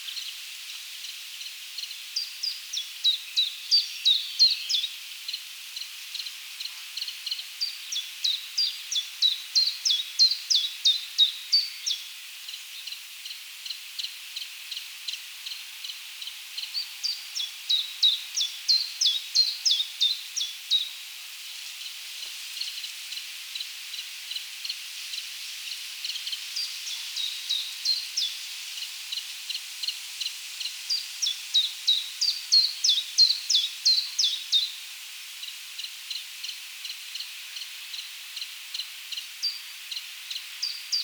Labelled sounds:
Common Chiffchaff (Phylloscopus collybita)
- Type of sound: song
- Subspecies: collybita
- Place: Frohnau, Berlin, north-eastern part, Germany
- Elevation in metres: 50
- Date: 2019-07-07 15:00